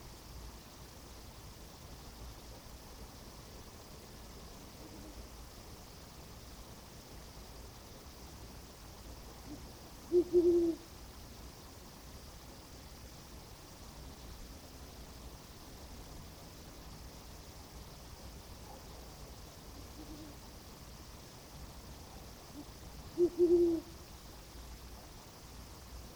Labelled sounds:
Brown Wood Owl (Strix leptogrammica)
- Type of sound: call